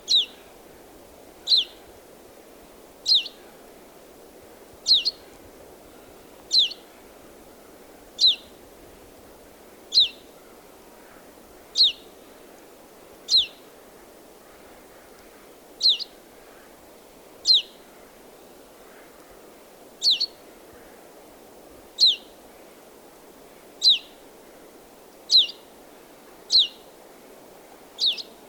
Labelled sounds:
Painted Whitestart (Myioborus pictus)
- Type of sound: call
- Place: Prescott National Forest (near Prescott), Yavapai County, Arizona, United States
- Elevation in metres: 1900
- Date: 2014-03-29 17:00
- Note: Call notes at dusk